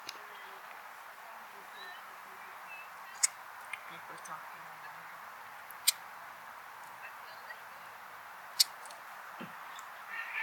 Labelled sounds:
Marsh Wren (Cistothorus palustris)
- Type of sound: call
- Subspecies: browningi
- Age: adult
- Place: Swan Lake, Victoria, Vancouver Island, BC, Canada
- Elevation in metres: 10
- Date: 2021-12-12 15:00
- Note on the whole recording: Calls from single individual moving and feeding in reedbeds on edge of lake